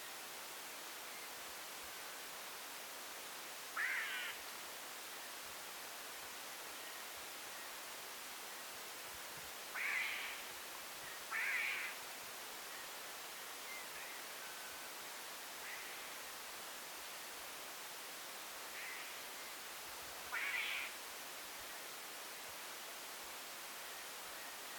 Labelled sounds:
Solitary Cacique (Cacicus solitarius)
- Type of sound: call